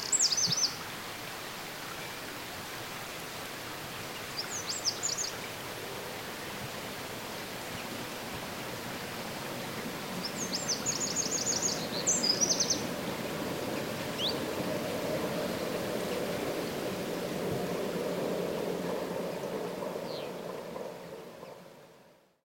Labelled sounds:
Eurasian Wren (Troglodytes troglodytes)
- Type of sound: song